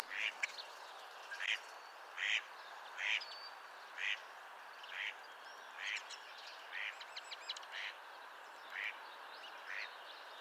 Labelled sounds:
Mexican Duck (Anas diazi)
- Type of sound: call
- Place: Iztapalapa (near Ciudad de México), Ciudad de México, Mexico
- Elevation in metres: 2200
- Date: 2022-04-01 06:30